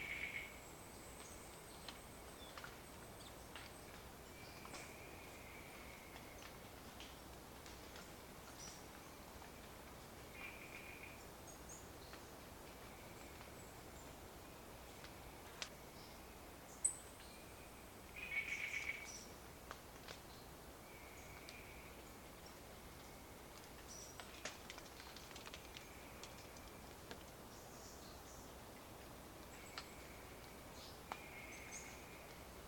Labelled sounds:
Hooded Mountain Tanager (Buthraupis montana)